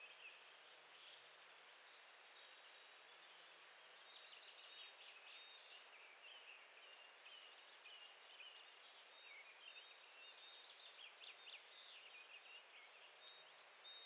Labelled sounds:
Rock Bunting (Emberiza cia)
- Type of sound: call
- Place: Le Reposoir, Haute-Savoie, Auvergne-Rhône-Alpes, France
- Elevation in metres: 1400
- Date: 2020-06-15 07:30